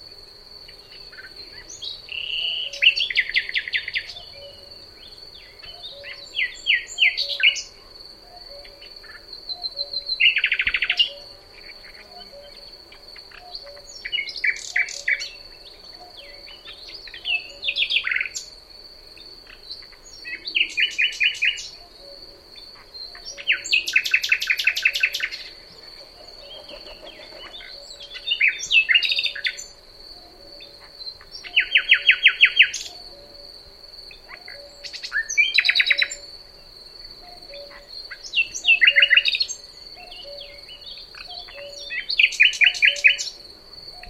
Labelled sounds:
Common Nightingale (Luscinia megarhynchos)
- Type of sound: song